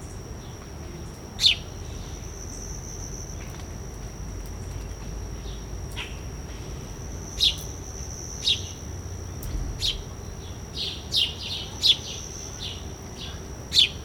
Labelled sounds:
House Sparrow (Passer domesticus)